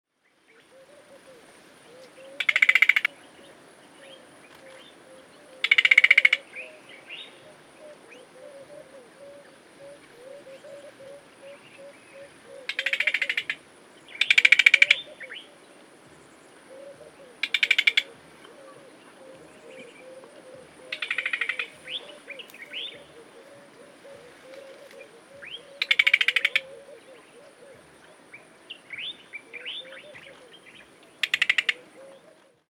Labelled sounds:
Yellow-crowned Gonolek (Laniarius barbarus)
- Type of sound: call
- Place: Brenu beach road, Ghana
- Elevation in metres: 10
- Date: 2017-11-09 16:16